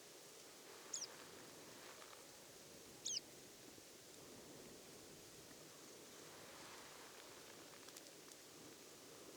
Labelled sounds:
Blyth's Pipit (Anthus godlewskii)
- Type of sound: call, deep call
- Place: Ögiy, Ulziit, Arkhangai, Mongolia
- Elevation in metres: 1300
- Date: 2022-09-09 08:00